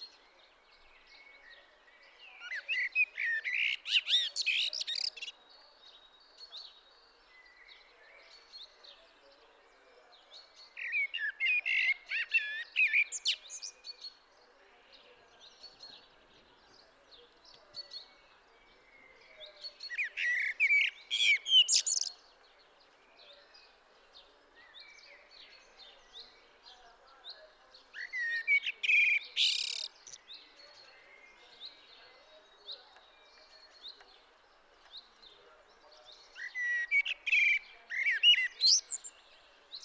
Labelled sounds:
Common Blackbird (Turdus merula)
- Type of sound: song